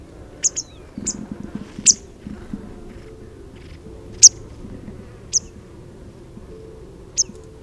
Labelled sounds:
Grey Wagtail (Motacilla cinerea)
- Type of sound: flight call
- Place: Località Poderone, Magliano in Toscana, Grosseto, Italy
- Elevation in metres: 70
- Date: 2007-12-21 16:00
- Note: bird flushed from a small ditch